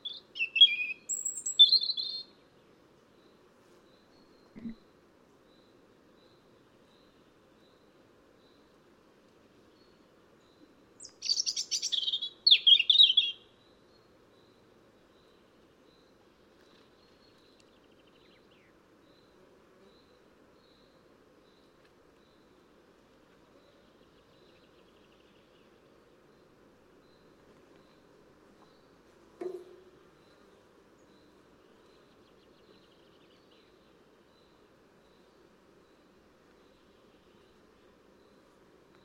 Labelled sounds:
European Robin (Erithacus rubecula)
- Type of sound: song